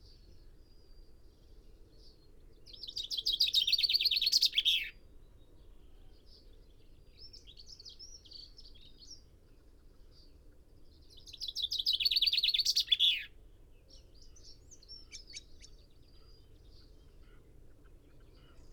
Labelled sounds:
Common Chaffinch (Fringilla coelebs)
- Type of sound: call, song
- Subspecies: coelebs
- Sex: male
- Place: Ryedale District, (near Helperthorpe), North Yorkshire, England, United Kingdom
- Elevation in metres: 80
- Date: 2019-02-19 06:03
- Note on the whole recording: Chaffinch song ... call ... not filtered ... parabolic ... background noise ... much preening